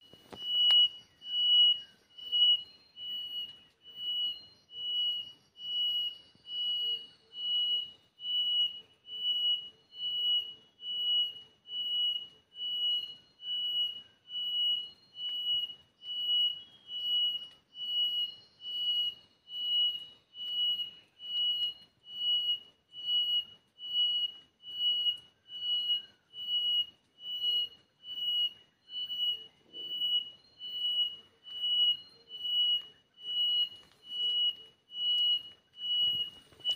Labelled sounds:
Black-faced Rufous Warbler (Bathmocercus rufus)
- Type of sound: song
- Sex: male
- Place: Minziro Forest Reserve, Missenyi, Kagera Region, Tanzania
- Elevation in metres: 1300
- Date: 2023-03-19 13:34